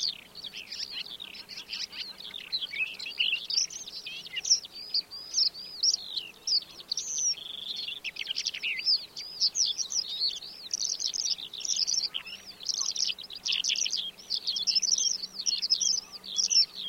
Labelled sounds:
Asian Short-toed Lark (Alaudala cheleensis)
- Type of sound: song